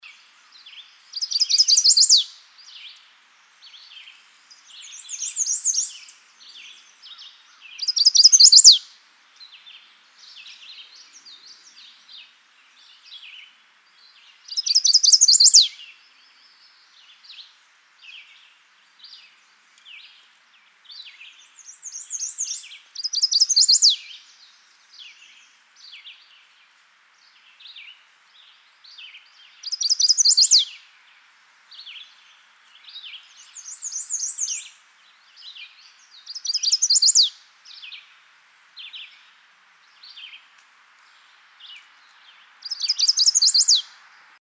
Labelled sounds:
Chestnut-sided Warbler (Setophaga pensylvanica)
- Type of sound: song
- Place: S of Old Mine Rd X Millbrook Rd, Delaware Water Gap area, Warren Co., NJ, United States
- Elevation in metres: 130
- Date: 2012-05-13 12:40
- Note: Response to playback from the same male as in XC101826, perched about 4-6m up (3m from mic) in small oak at edge of power line cut